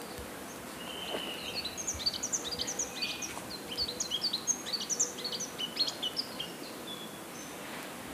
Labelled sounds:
Flame-breasted Sunbird (Cinnyris solaris)
- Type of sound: song
- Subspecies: solaris
- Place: Fevari, Com, Lautem, East Timor
- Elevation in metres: 110
- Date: 2004-11-03 08:10